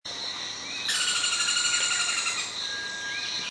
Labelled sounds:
Sepia-capped Flycatcher (Leptopogon amaurocephalus)
- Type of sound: song
- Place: Novo Progresso, state of Pará, Brazil
- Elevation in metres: 100
- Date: 2008-08-27 08:00